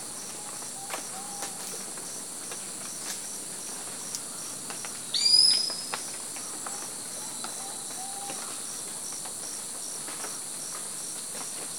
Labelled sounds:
Semiplumbeous Hawk (Leucopternis semiplumbeus)
- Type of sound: call